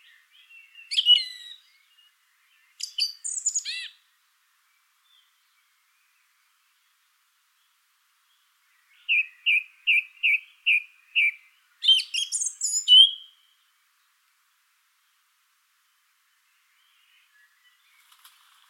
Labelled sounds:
Song Thrush (Turdus philomelos)
- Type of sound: song